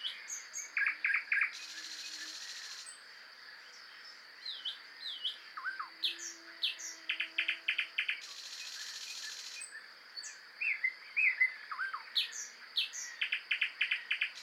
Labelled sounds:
Thrush Nightingale (Luscinia luscinia)
- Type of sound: song